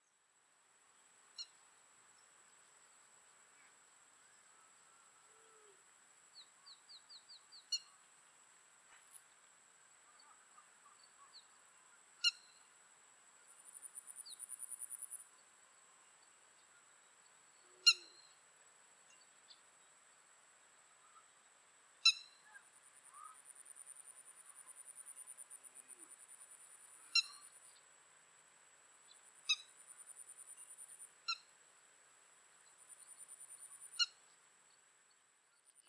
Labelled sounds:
Grey-headed Lapwing (Vanellus cinereus)
- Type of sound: flight call
- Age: adult
- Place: That Luang lake & fields, Vientiane Prefecture, Laos
- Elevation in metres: 160
- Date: 2020-09-02 18:00
- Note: A bird flying overhead